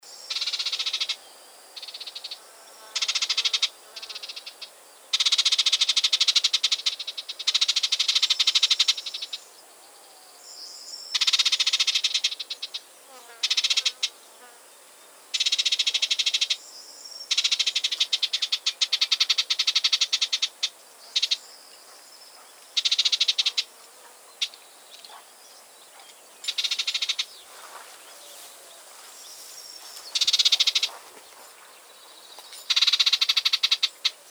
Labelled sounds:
Melodious Warbler (Hippolais polyglotta)
- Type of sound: alarm call
- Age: adult
- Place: Ervedal, Avis, Portalegre, Portugal
- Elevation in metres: 200
- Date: 2021-06-15 07:30
- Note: Alarm call. A second bird calling in the background. Editing: High-pass filter, some amplification. Equipment: Olympus LS-12 digital recorder with Sennheiser MKE 600 shotgun